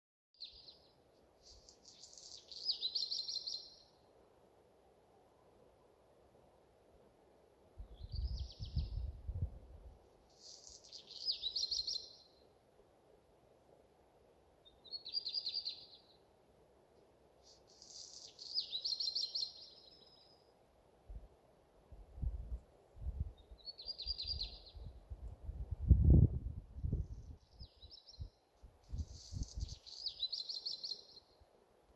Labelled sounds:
Black Redstart (Phoenicurus ochruros)
- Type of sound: song
- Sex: male
- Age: adult
- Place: San Giovanni in Fiore, Provincia di Cosenza, Calabria, Italy
- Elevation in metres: 1100
- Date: 2020-04-13 02:30